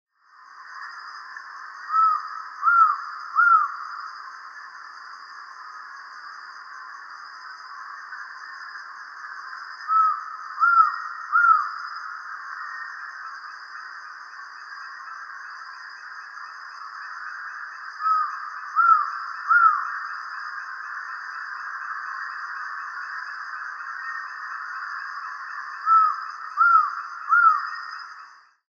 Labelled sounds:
Black-throated Trogon (Trogon rufus)
- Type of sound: song
- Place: Brownsberg, Brokopondo, Suriname
- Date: 2014-03-20 07:30